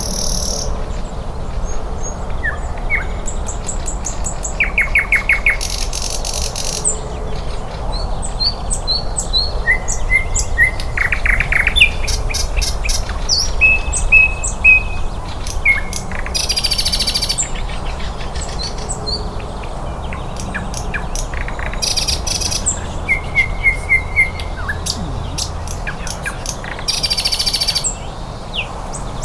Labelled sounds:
Thrush Nightingale (Luscinia luscinia)
- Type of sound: song